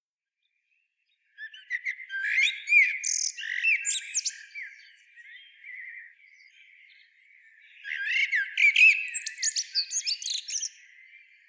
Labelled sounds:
Common Blackbird (Turdus merula)
- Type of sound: song
- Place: Essen-Werden, Ruhrgebiet, Nordrhein-Westfalen, Germany
- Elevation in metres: 90
- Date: 2016-06-12 04:37